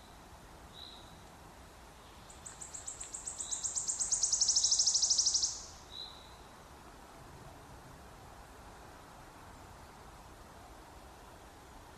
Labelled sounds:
Wood Warbler (Phylloscopus sibilatrix)